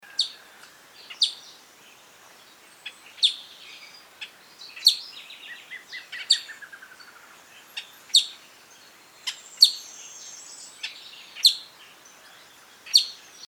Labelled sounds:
Streaked Flycatcher (Myiodynastes maculatus)
- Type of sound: call
- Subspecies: chapmani
- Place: Jorupe NR, Loja, Ecuador
- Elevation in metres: 650
- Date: 2018-03-26